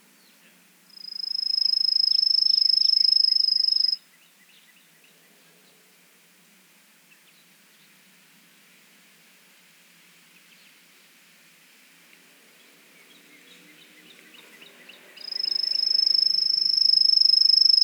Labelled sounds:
Chipping Sparrow (Spizella passerina)
- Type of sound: song